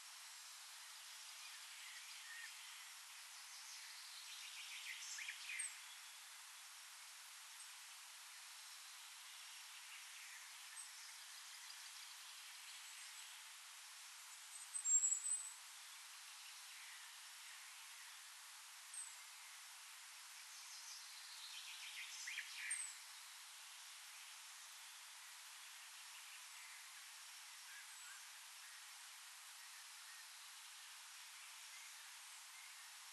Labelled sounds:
Greater Spotted Eagle (Clanga clanga)
- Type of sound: alarm call